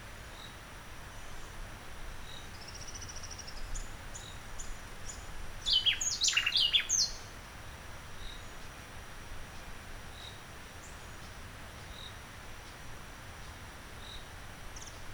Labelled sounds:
Bay Wren (Cantorchilus nigricapillus)